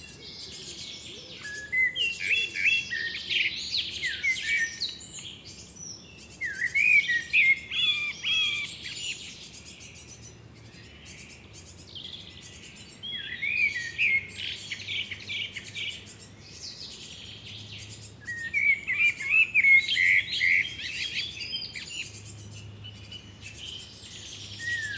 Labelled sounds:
Common Blackbird (Turdus merula)
- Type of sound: song